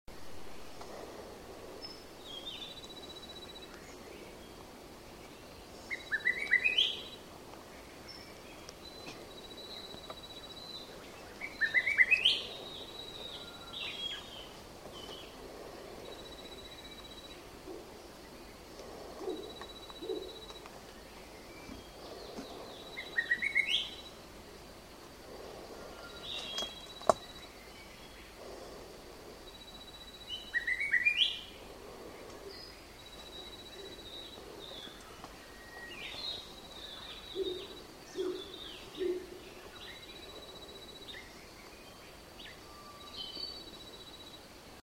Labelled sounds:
Fiji Whistler (Pachycephala vitiensis)
- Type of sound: song
- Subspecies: torquata
- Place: Des Voeux Peak Track, Fiji
- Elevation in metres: 750
- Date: 2015-09-16 10:30
- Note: Seen nicely, a very distinct taxon with black upperparts, yellow underparts and big black breast band